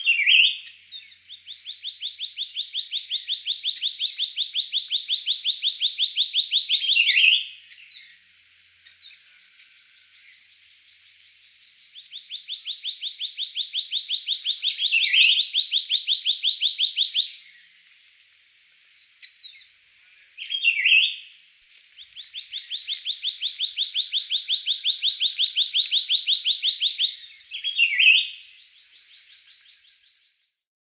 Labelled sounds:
Scrub Greenlet (Hylophilus flavipes)
- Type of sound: song